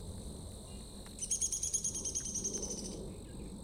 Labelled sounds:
Downy Woodpecker (Dryobates pubescens)
- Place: Roussillon Regional County Municipality (near Châteauguay), Montérégie, Quebec, Canada
- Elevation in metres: 20
- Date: 2022-09-29 17:00
- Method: in the hand